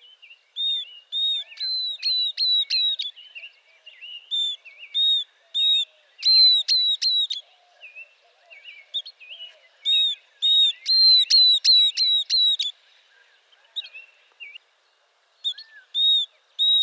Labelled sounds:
Northern Beardless Tyrannulet (Camptostoma imberbe)
- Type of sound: dawn song